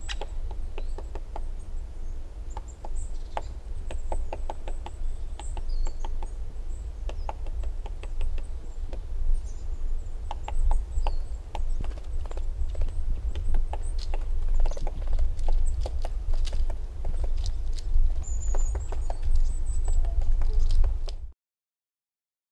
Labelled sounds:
Great Spotted Woodpecker (Dendrocopos major)